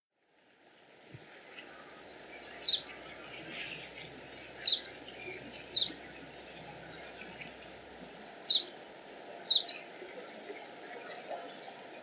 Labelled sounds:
Hume's Leaf Warbler (Phylloscopus humei)
- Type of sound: call
- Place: Kornwerderzand, Súdwest Fryslân, Friesland, Netherlands
- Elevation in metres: 0
- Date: 2016-11-11 10:28
- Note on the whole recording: Loud and Clear, bird was ringed at the ringstation there a few days ago